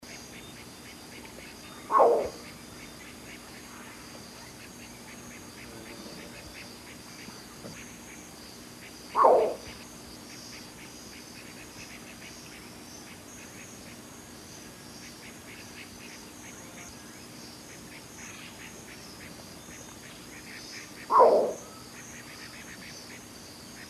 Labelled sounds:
Striated Heron (Butorides striata)
- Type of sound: song
- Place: Rio Tocantins, Filadélfia, Tocantins, Brazil
- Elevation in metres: 160
- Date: 2004-01-30 18:00
- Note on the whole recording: DCB 468-1